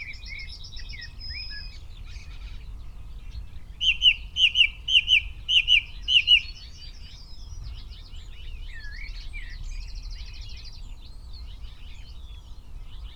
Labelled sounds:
Song Thrush (Turdus philomelos)
- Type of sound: song